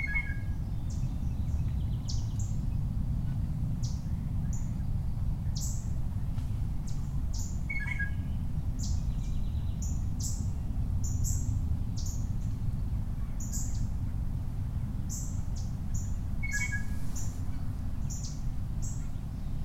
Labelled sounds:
Blue Jay (Cyanocitta cristata)
- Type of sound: song